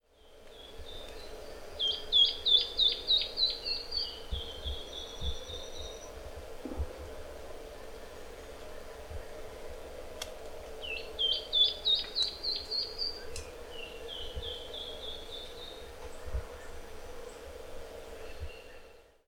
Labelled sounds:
Long-winged Antwren (Myrmotherula longipennis)
- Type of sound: song
- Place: Reserva Biologica do Gurupi, Brazil
- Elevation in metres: 190
- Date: 2017-12-09 08:30